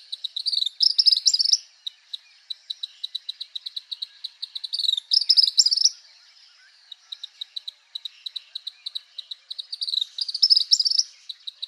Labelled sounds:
Tropical Kingbird (Tyrannus melancholicus)
- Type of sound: dawn song